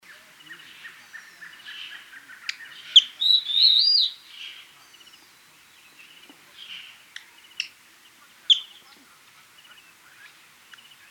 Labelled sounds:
Stripe-backed Antbird (Myrmorchilus strigilatus)
- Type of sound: song
- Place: Chapada do Araripe. National Forest above Barbalha, Brazil
- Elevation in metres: 440
- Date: 2001-11-15 05:49